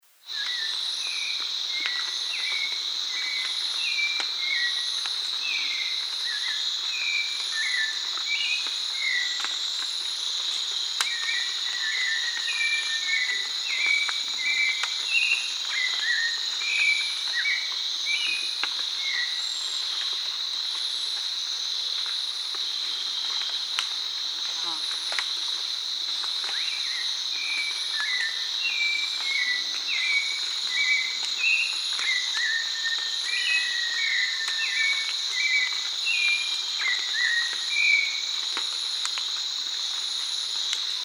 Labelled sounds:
Hauxwell's Thrush (Turdus hauxwelli)
- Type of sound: song
- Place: Reserva Extrativista Alto Juruá. Foz do Tejo, Brazil
- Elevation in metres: 220
- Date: 1999-09-28 06:22
- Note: várzea forest, with many palms - natural - seen after playback - note difference between natural song in this cut and song after playback in XC212132